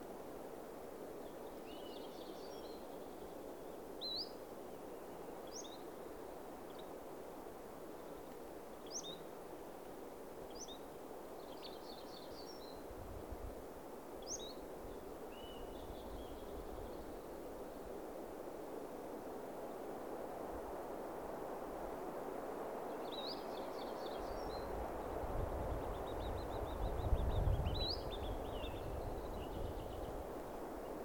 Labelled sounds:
Pacific-slope Flycatcher (Empidonax difficilis)
- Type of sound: song